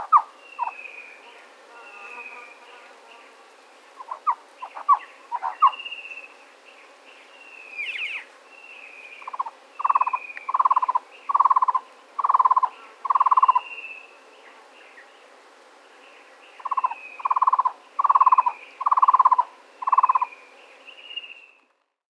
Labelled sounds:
Yellow-throated Honeyeater (Nesoptilotis flavicollis)
- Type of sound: song